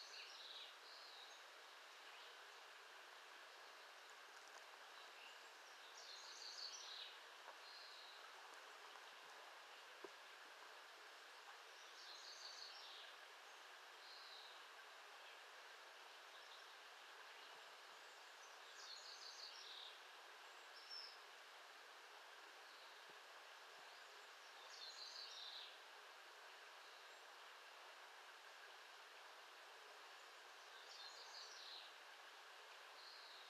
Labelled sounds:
Eared Quetzal (Euptilotis neoxenus)